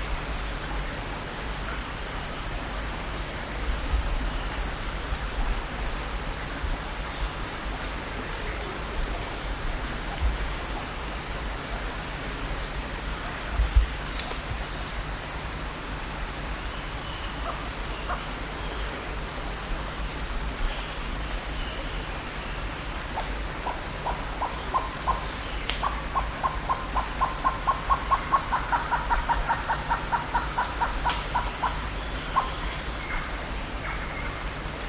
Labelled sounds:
Sri Lanka Grey Hornbill (Ocyceros gingalensis)
- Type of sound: song